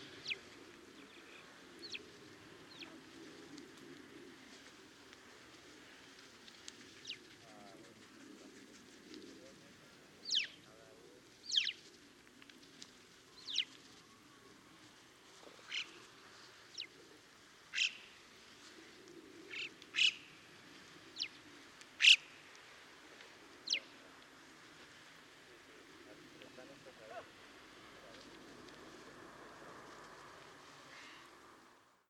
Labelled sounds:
Alpine Chough (Pyrrhocorax graculus)